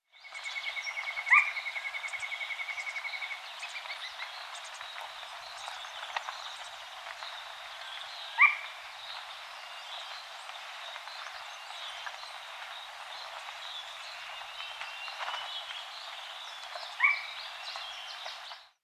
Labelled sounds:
Rufous-vented Tapaculo (Scytalopus femoralis)
- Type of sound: call
- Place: Abra Patricia road, San Martín, Peru
- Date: 2008-01-05 07:30
- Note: ID certainty 100%. (Archiv. tape 526 side A track 100 seq. A)